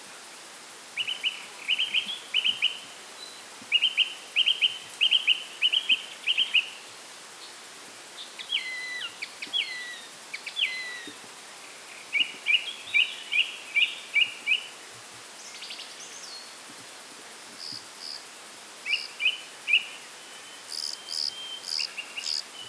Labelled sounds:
Song Thrush (Turdus philomelos)
- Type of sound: imitation, song, mimicry/imitation
- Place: Hoya de Huesca/Plana de Uesca (near Agüero), Huesca, Aragón, Spain
- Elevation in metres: 650
- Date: 2020-06-19 20:00